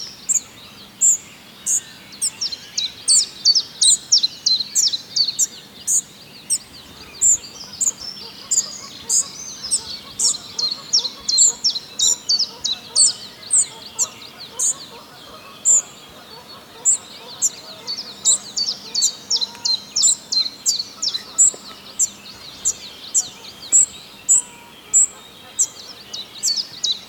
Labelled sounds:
Spotted Flycatcher (Muscicapa striata)
- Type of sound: song
- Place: Essen, Antwerpen, Vlaanderen, Belgium
- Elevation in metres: 20
- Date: 2020-05-16 00:00